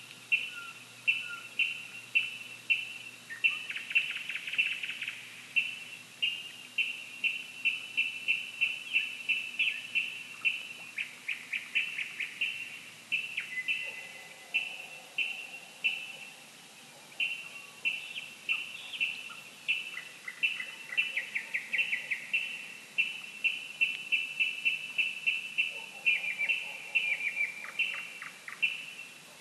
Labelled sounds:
Water Rail (Rallus aquaticus)
- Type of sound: song